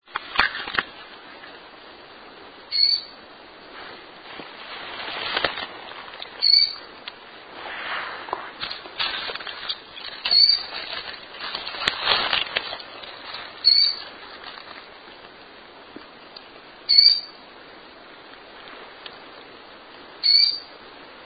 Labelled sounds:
Urrao Antpitta (Grallaria urraoensis)
- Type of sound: Call
- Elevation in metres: 3145
- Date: 2009-10-11 15:45